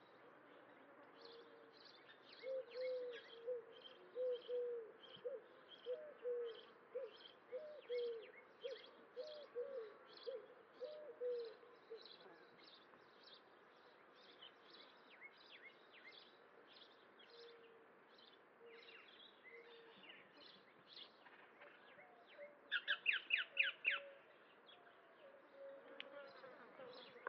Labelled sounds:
Eurasian Collared Dove (Streptopelia decaocto)